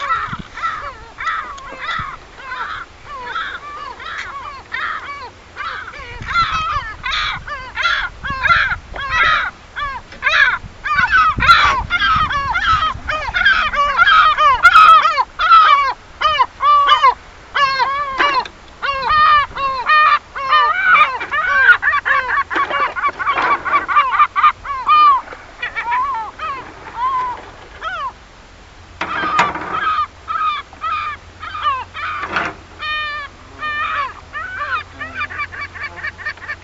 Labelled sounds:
Caspian Gull (Larus cachinnans)